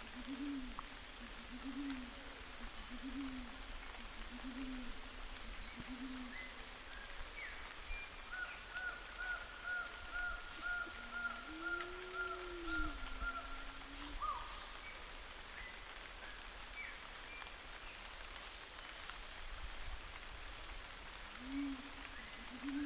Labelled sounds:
Zoe's Imperial Pigeon (Ducula zoeae)
- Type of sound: song